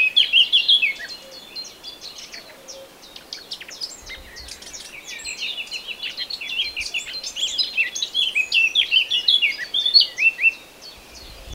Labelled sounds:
Eurasian Blackcap (Sylvia atricapilla)
- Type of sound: song